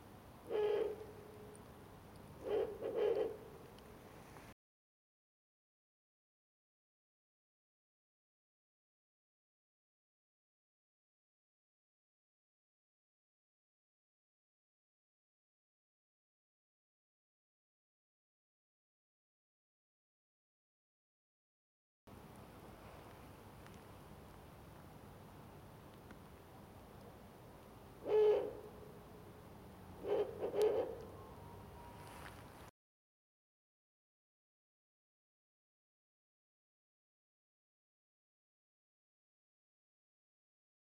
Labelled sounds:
Ural Owl (Strix uralensis)
- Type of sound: song
- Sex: male
- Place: Rybnik, Rybnik, Śląskie, Poland
- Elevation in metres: 280
- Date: 2021-04-07 20:30
- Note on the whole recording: The owl sang after using voice stimulation of female ural owl. Recording from old beech forest. Noises have been removed